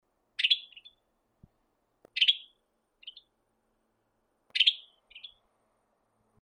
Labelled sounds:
Western Tanager (Piranga ludoviciana)
- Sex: male
- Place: Washington (near Cle Elum), Kittitas County, Washington, United States
- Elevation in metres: 1300
- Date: 2016-05-30 17:00
- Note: Responding to distant call in pine forest. Perched on low branch of tree.Distant call can be heard in recording.Filtered for wind noise in tree branches. Length of recording and intervals are as recorded. Yellow body with black wings (yellow and white band on wing). Red/orange near beak